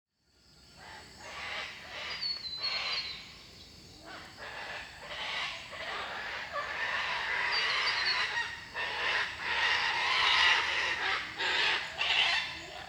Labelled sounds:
Sulphur-crested Cockatoo (Cacatua galerita)
- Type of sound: call
- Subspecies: galerita
- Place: Mona Mona, Mareeba Shire, Queensland, Australia
- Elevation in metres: 460
- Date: 2023-02-09 08:00